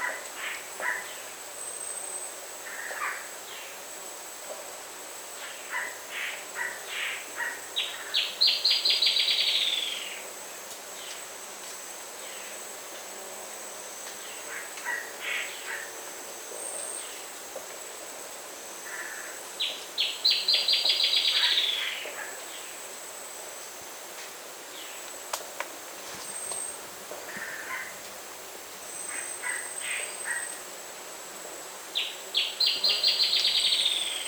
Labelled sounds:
Striated Antbird (Drymophila devillei)
- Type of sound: song